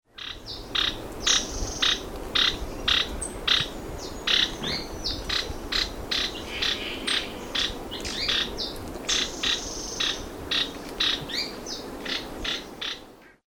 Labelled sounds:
Azara's Spinetail (Synallaxis azarae)
- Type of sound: call, calls
- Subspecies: media
- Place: Napo: 'Cabañas San Isidro', 1-2 km SW Cosanga, Ecuador
- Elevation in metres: 2050